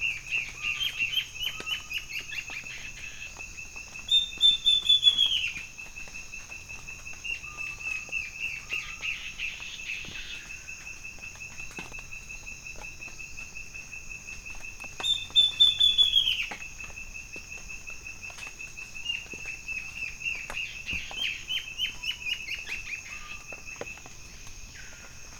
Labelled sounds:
Southern Chestnut-tailed Antbird (Sciaphylax hemimelaena)
- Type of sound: song